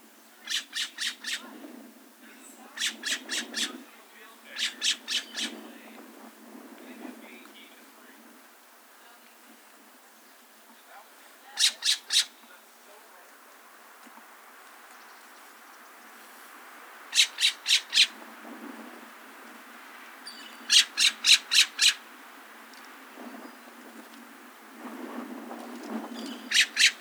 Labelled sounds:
Woodhouse's Scrub Jay (Aphelocoma woodhouseii)
- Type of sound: call